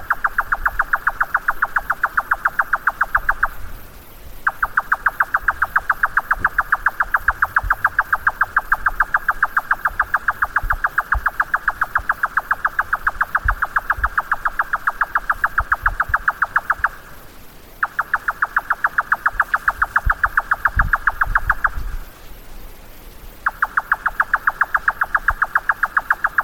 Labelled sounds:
Grey Nightjar (Caprimulgus jotaka)
- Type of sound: song